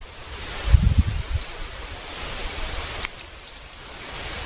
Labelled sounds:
Green-backed Firecrown (Sephanoides sephaniodes)
- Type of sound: flight call
- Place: Mahuida, La Reina, Santiago, Chile
- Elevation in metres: 780
- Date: 2007-04-17 12:45